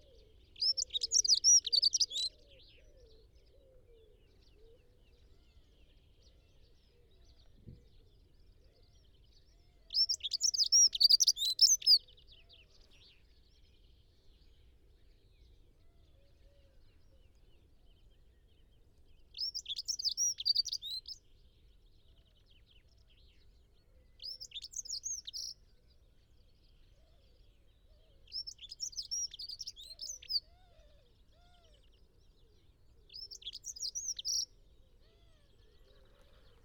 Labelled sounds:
Dunnock (Prunella modularis)
- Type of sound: song